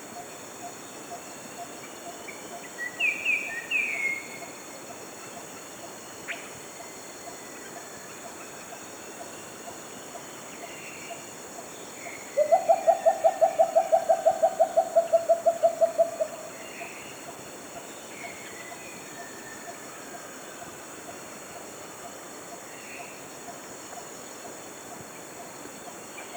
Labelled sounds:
Philippine Coucal (Centropus viridis)
- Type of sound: song